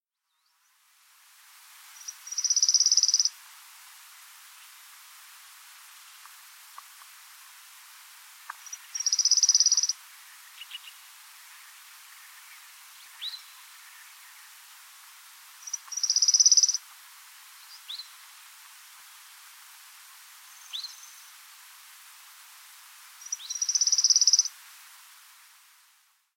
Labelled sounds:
African Firefinch (Lagonosticta rubricata)
- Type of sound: call
- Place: Camdeboo Conservancy near Graaff Reinet, Eastern Cape, South Africa
- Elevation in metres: 800
- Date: 2017-09-17 07:52
- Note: Calling from withing a small bush